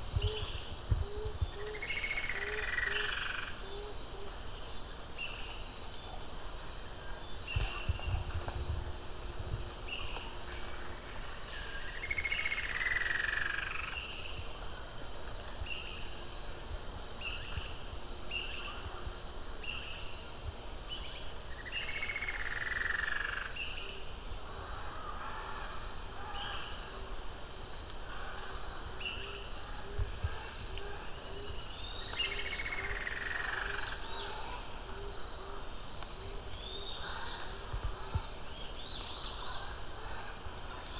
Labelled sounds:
Spot-backed Antwren (Herpsilochmus dorsimaculatus)
- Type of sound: song